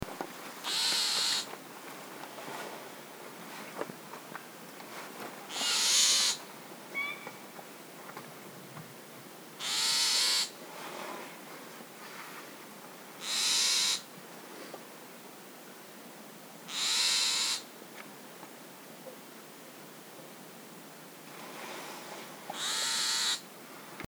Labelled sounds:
Rufous-naped Bellbird (Aleadryas rufinucha)
- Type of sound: call
- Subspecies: niveifrons
- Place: Road to Lake Habbema c3300m, Indonesia
- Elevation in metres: 3250
- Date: 2013-07-23 06:47
- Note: Same bird as XC204007